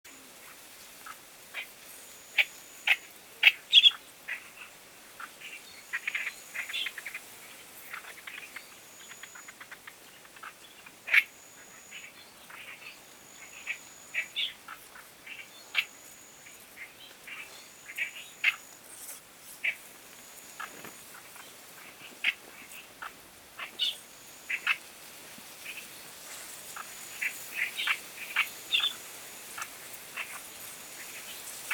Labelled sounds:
Clamorous Reed Warbler (Acrocephalus stentoreus)
- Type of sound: song
- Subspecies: brunnescens
- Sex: male
- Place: Jizzakh District, Jizzakh Province, Uzbekistan
- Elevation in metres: 300
- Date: 2014-05-07 06:00